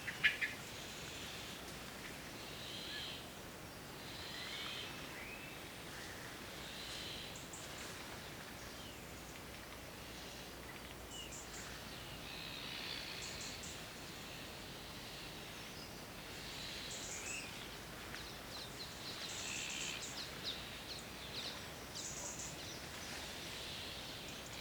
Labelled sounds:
Iberian Magpie (Cyanopica cooki)